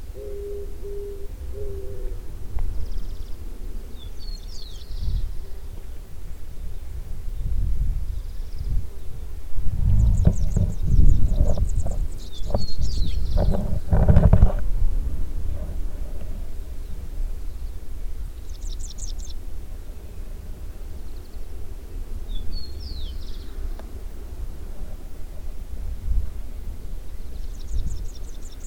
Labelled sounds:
Greater Yellow Finch (Sicalis auriventris)
- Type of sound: song